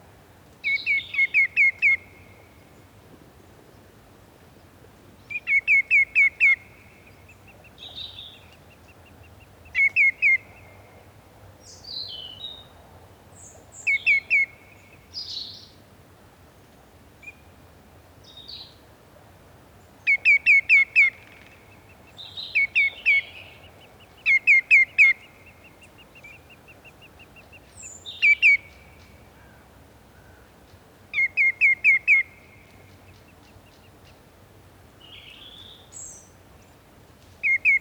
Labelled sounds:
Common Greenshank (Tringa nebularia)
- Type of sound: call
- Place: Lochdon, Isle of Mull, Scotland, United Kingdom
- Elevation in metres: 10
- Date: 1988-10-15 08:30
- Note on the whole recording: 3 birds at roost; unprocessed